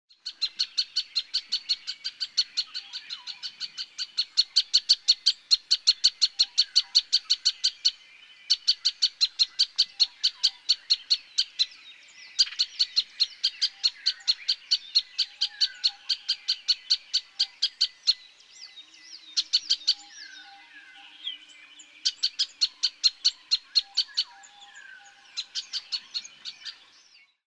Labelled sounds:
Amethyst Sunbird (Chalcomitra amethystina)
- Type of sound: call
- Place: Kawambwa area, Luapula province, Zambia
- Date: 2016-09-17 06:30